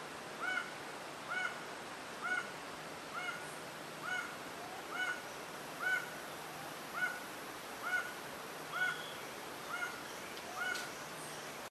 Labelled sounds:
Chestnut-tipped Toucanet (Aulacorhynchus derbianus)
- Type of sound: call